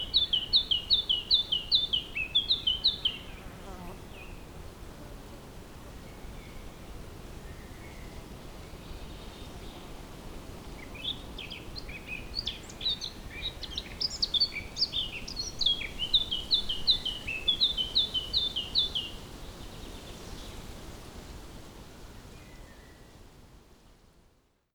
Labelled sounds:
Eurasian Blackcap (Sylvia atricapilla)
- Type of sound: song